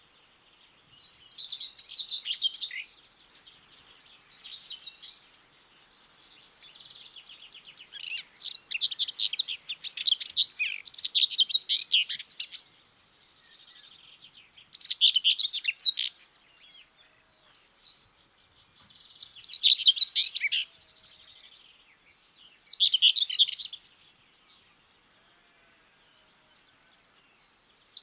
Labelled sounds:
Common Whitethroat (Curruca communis)
- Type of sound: song
- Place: Ottenby, Öland, Sweden
- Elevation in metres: 10
- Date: 2015-06-02 00:00